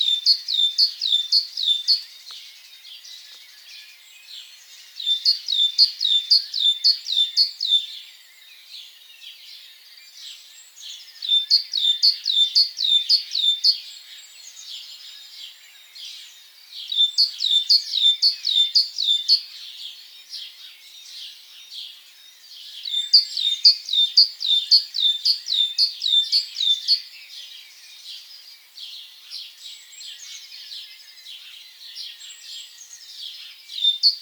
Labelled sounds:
Great Tit (Parus major)
- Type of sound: song